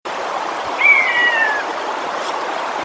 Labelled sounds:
Common Buzzard (Buteo buteo)
- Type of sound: call
- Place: Effingham Forest, Surrey, United Kingdom
- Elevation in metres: 195
- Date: 2009-02-28